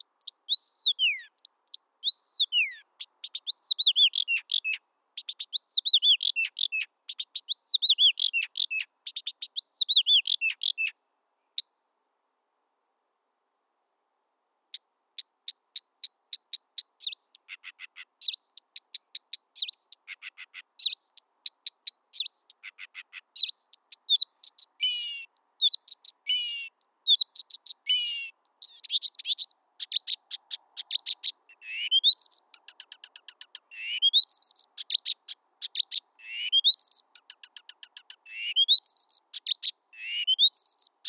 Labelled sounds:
Blyth's Reed Warbler (Acrocephalus dumetorum)
- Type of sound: song